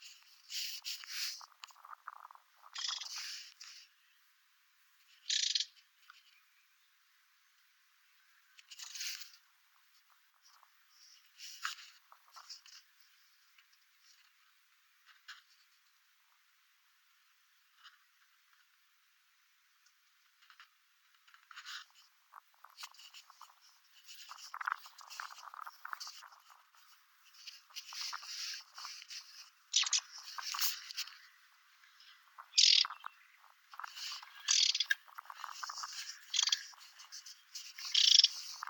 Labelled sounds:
Moltoni's Warbler (Curruca subalpina)
- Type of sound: call